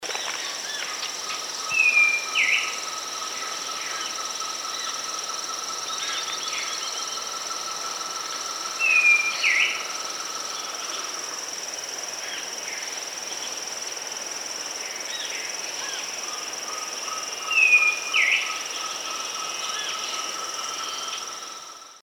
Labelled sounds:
Varzea Schiffornis (Schiffornis major)
- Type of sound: song
- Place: Cristalino Jungle Lodge, MT, Brazil
- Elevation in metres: 260
- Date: 2000-09-16 16:05
- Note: Fazenda Cristalino - in thick vegetation beside road